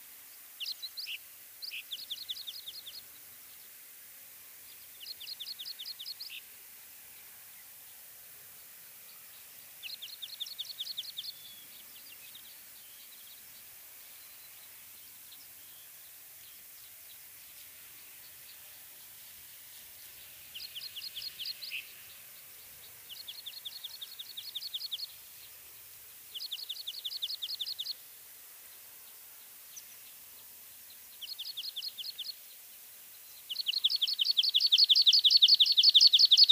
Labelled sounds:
Buff-bellied Pipit (Anthus rubescens)